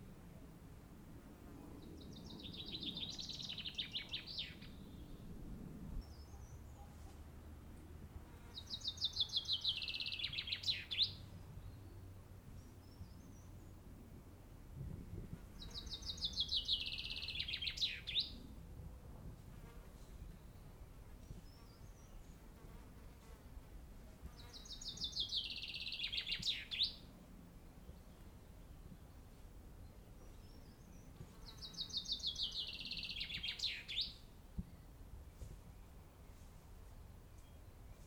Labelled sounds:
Common Chaffinch (Fringilla coelebs)
- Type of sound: song